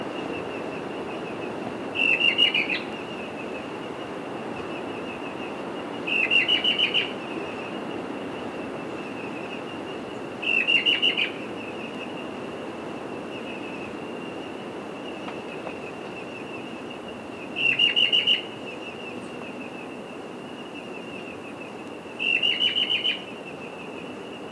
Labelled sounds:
Sucre Antpitta (Grallaricula cumanensis)
- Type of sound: call
- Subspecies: pariae
- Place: Paria peninsula hills, Sucre, Venezuela
- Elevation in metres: 600
- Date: 1994-04-01
- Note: ID certainty 100%. (Archiv. tape 9 side A track 6 seq. A)